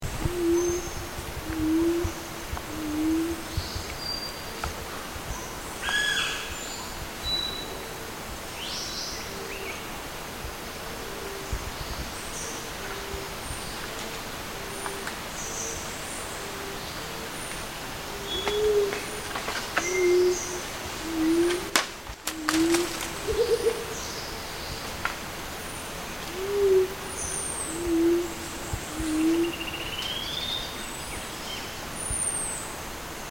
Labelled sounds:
Black-faced Coucal (Centropus melanops)
- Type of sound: song
- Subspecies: melanops
- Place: Mindanao; Zamboanga, Pasonanca Watershed Reserve, Cabonegro, Philippines
- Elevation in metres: 620
- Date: 2009-12-09
- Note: Previously published on AVoCet as AV10884. Certainty: 100%. ID determined by: not specifically indicated; recordist normally sees birds recorded and indicates if any question. GPS: estimate from Google Earth